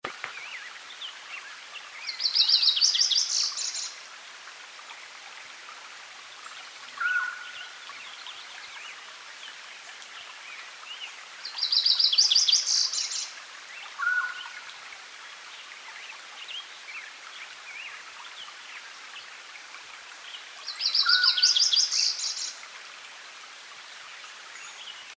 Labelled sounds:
Lazuli Bunting (Passerina amoena)
- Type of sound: song
- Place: Dayton, Lyon County, Nevada, United States
- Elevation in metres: 1800
- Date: 2019-05-28 07:30
- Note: about 20m away in Pinyon-juniper forest